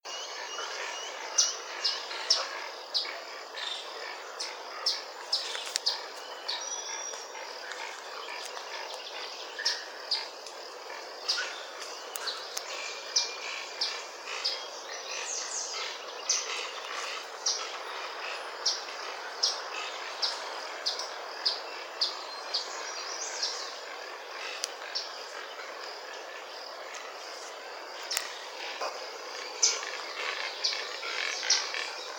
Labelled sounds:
American Yellow Warbler (Setophaga aestiva)
- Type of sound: call, song
- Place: Costa del Este, near Panama City, Panama
- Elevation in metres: 0
- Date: 2020-05-19 07:05